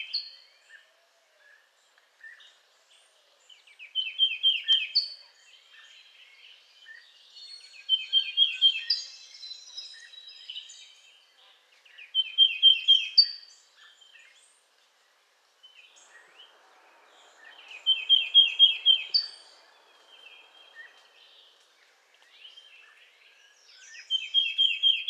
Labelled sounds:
Golden Vireo (Vireo hypochryseus)
- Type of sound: song